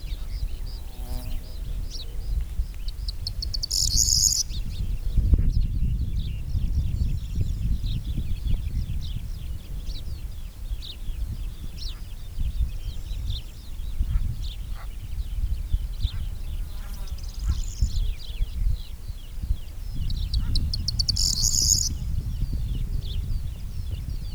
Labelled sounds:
Corn Bunting (Emberiza calandra)
- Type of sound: song